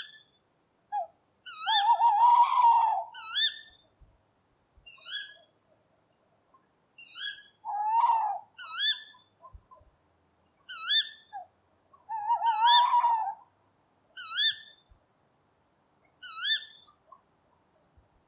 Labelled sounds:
Tawny Owl (Strix aluco)